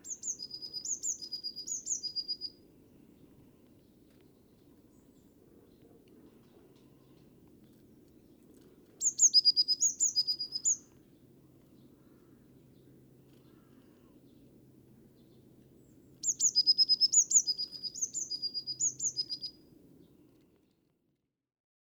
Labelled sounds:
Eurasian Blue Tit (Cyanistes caeruleus)
- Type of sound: song